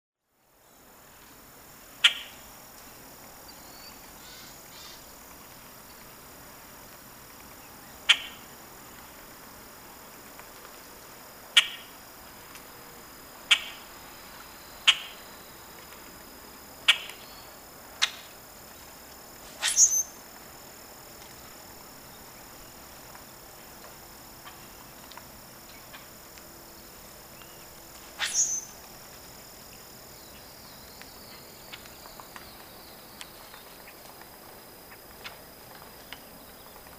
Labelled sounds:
Common Grackle (Quiscalus quiscula)
- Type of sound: call
- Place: River Lakes Conservation Area near Viera, Brevard Co, Florida, United States
- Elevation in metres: 0
- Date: 2018-12-06 09:10
- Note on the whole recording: one on top of tree